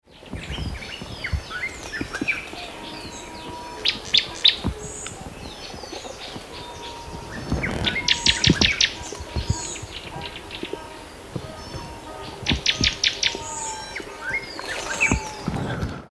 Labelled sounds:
Dark-capped Bulbul (Pycnonotus tricolor)
- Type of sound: song
- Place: Gwassi Hills, Kenya
- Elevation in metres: 2100
- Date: 2015-10-28 08:30